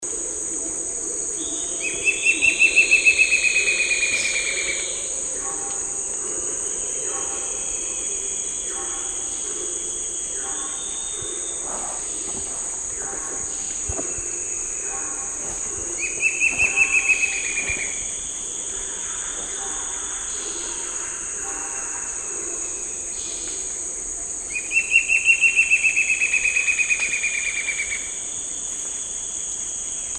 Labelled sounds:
Black-tailed Antbird (Myrmoborus melanurus)
- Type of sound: song
- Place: Musacarucha, Loreto, Peru
- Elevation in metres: 150
- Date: 2013-06-05 09:30